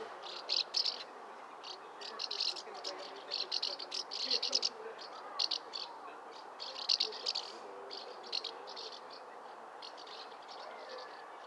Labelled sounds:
Common House Martin (Delichon urbicum)
- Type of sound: flight call